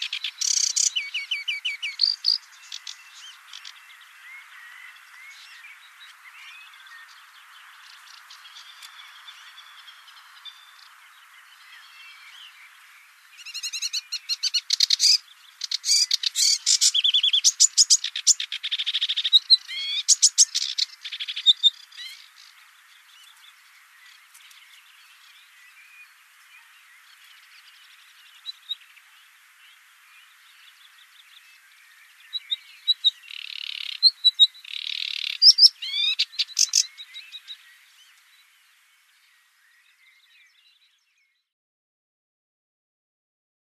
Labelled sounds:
Sedge Warbler (Acrocephalus schoenobaenus)
- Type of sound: song